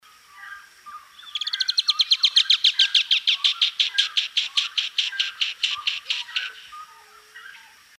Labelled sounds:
Amazon Kingfisher (Chloroceryle amazona)
- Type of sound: song
- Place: Rio Pixaim, Poconé, Mato Grosso, Brazil
- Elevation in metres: 115
- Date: 2004-07-08 15:44
- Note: DCB 476-9Am